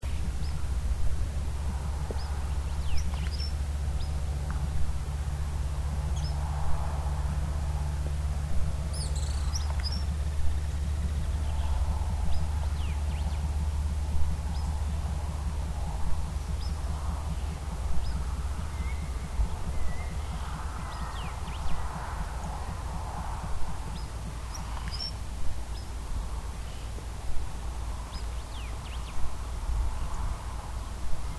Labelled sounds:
White-winged Black Tyrant (Knipolegus aterrimus)
- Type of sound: song
- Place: Aeropuerto de la ciudad de Catamarca, Catamarca, Argentina
- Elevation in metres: 200
- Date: 2012-04-25